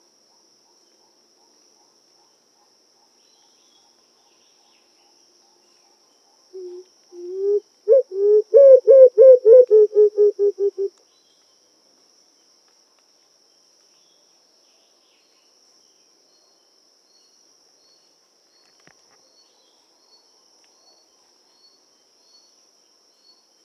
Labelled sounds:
Eastern Bronze-naped Pigeon (Columba delegorguei)
- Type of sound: song